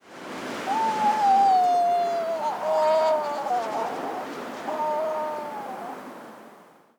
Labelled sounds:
Zino's Petrel (Pterodroma madeira)
- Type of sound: call
- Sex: female, male
- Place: Pico do Arieiro, Madeira, Portugal
- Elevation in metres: 1700
- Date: 2016-05-03 22:15
- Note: High-pass filtered (400Hz, 12dB)